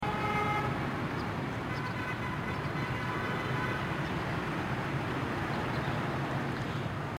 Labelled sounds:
White Wagtail (Motacilla alba)
- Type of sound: call
- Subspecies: alboides
- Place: Hanoi, Hai Bà Trưng, Hà Nội, Vietnam
- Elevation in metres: 10
- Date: 2016-01-20 11:00
- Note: A pair of birds flying across a lake near a busy road